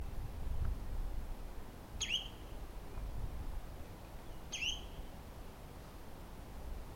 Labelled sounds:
Spotted Redshank (Tringa erythropus)
- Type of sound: flight call
- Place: La Faute-sur-Mer, Vendée, Pays de la Loire, France
- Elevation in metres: 0
- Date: 2017-01-02 11:30